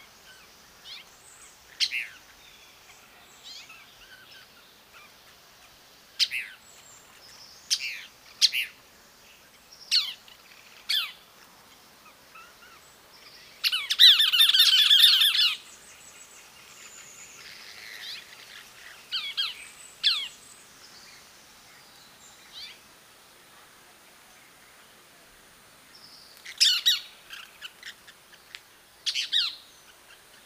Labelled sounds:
Cassin's Kingbird (Tyrannus vociferans)
- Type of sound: call